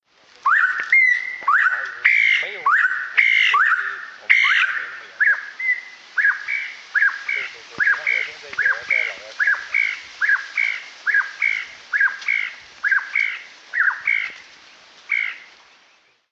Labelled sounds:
Grey-sided Scimitar Babbler (Erythrogenys swinhoei)
- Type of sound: call, song
- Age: adult
- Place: Wuyishan, Jiangxi, China
- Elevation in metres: 1400
- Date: 2011-12-20 09:00